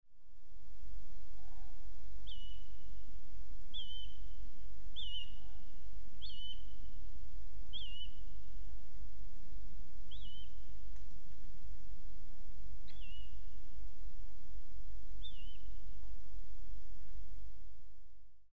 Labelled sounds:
Grey Plover (Pluvialis squatarola)
- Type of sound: call, flight call
- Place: Akcja Siemianowka Bird Ringing Station (near Siemianowka), Podlaskie Voivodeship, Poland
- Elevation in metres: 150
- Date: 2020-10-28 18:00
- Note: Recorded with Wildlife Acoustics SM4. Recorded in willow shrubs between a forest and a wetland